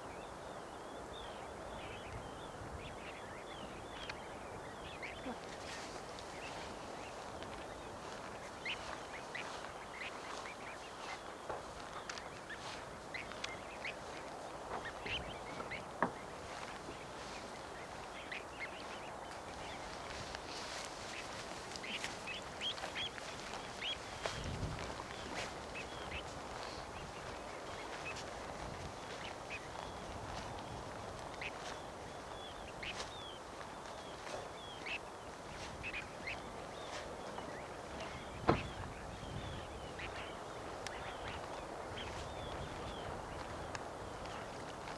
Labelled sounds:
Dunlin (Calidris alpina)